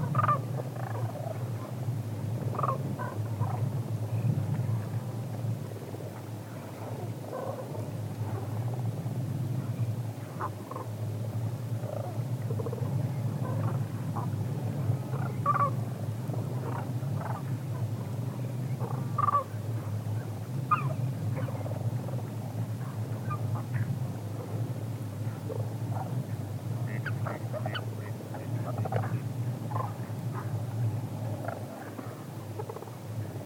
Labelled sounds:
Sandhill Crane (Antigone canadensis)
- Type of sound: call